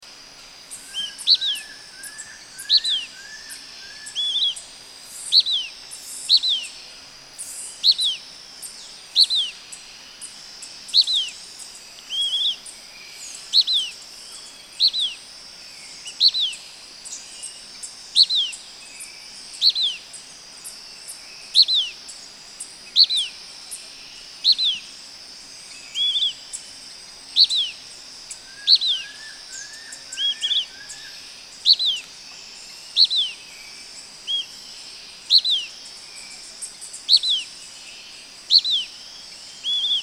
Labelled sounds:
Blackish Pewee (Contopus nigrescens)
- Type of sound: dawn song
- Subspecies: nigrescens
- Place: Rio Bigal Biological Reserve, Orellana, Ecuador
- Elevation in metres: 950
- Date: 2013-01-09 06:10
- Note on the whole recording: natural vocalization from a bird perched on top of a tall tree along a road cut in dense primary foothill forest. I believe this to be the first recording of the dawn song of this species